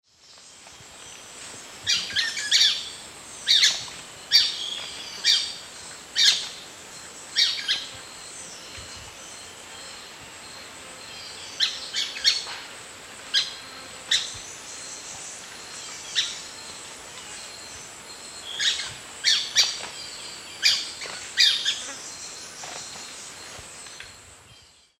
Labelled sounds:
Red-rumped Woodpecker (Veniliornis kirkii)
- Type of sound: call, calls, wing flutter
- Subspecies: cecilii
- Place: Pichincha: Pedro Vicente de Maldonado, Ecuador
- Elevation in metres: 500